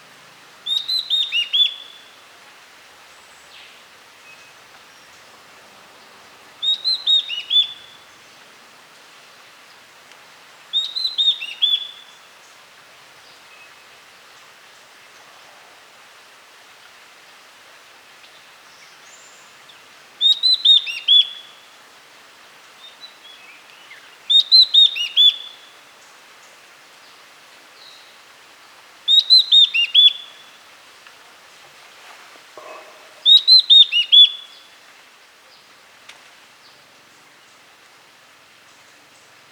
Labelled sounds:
Mountain Wren-Babbler (Gypsophila crassa)
- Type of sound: song